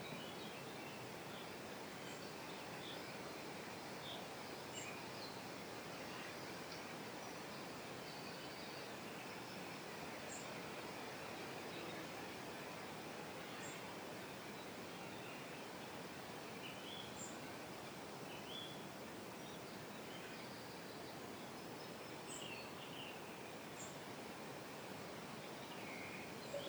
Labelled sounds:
Spotted Flycatcher (Muscicapa striata)
- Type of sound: call